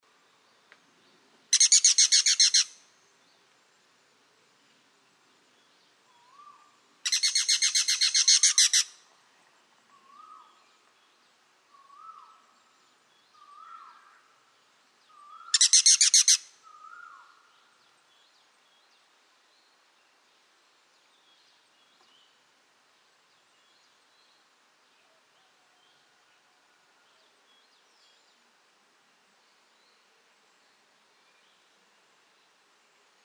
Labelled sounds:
Chestnut-winged Cuckoo (Clamator coromandus)
- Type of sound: call, song
- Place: Dongzhai Nature Reserve, Henan Province, China
- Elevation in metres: 125
- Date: 2018-05-11 10:00